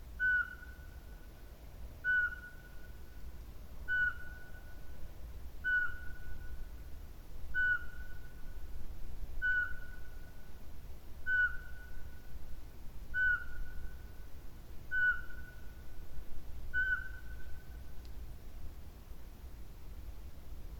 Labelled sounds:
Eurasian Pygmy Owl (Glaucidium passerinum)
- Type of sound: song